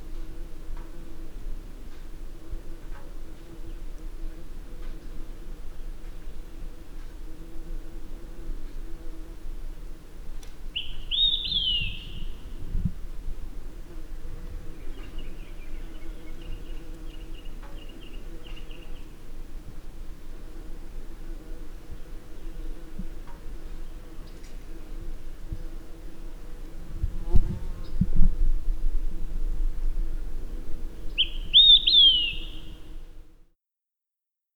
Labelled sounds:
Olive-sided Flycatcher (Contopus cooperi)
- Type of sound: song